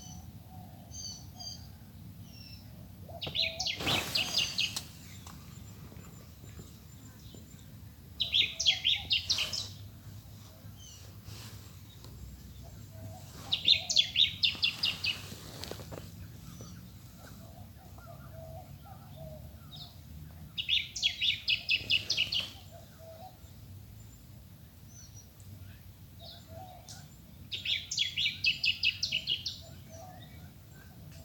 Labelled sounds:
Lemon-bellied Flyrobin (Microeca flavigaster)
- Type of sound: song